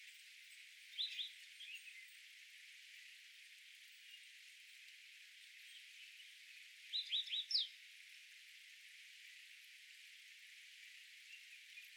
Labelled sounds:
African Pied Wagtail (Motacilla aguimp)
- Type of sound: call
- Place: Arusha, Arusha, Arusha Region, Tanzania
- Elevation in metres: 1500
- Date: 2018-06-15 09:00
- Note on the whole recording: At the edge of the hotel swimming pool